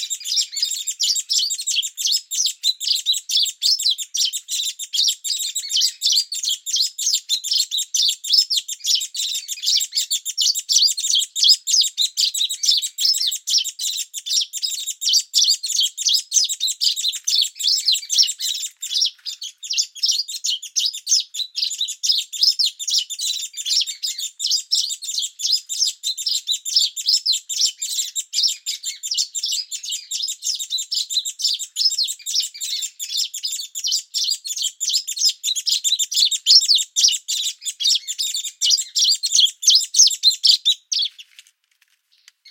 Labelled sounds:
Santa Marta Warbler (Myiothlypis basilica)
- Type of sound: song